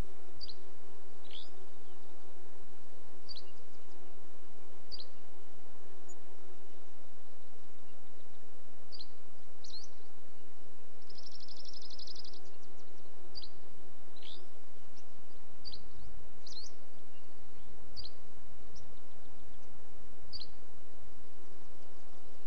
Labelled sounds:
American Dusky Flycatcher (Empidonax oberholseri)
- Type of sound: song